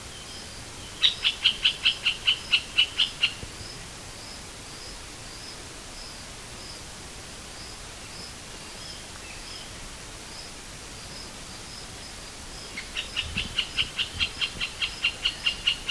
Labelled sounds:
Middle Spotted Woodpecker (Dendrocoptes medius)
- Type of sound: call